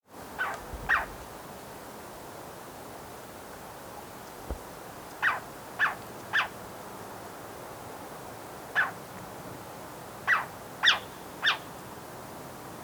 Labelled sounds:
Elf Owl (Micrathene whitneyi)
- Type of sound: call
- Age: adult
- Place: North Mountain, Phoenix, Maricopa County, Arizona, United States
- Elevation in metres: 460
- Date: 2020-03-16 19:10
- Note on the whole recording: Calling in the dark in sonoran desert mountain drainage with Palo Verde etc. Airplane flies overhead. Zoom H5+Sennheiser ME66